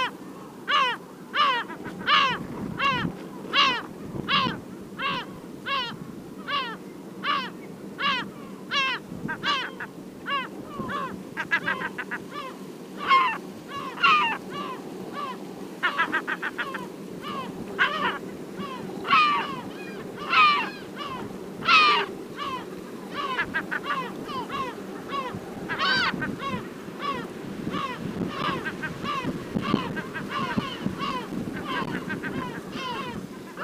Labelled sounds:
Caspian Gull (Larus cachinnans)
- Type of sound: alarm call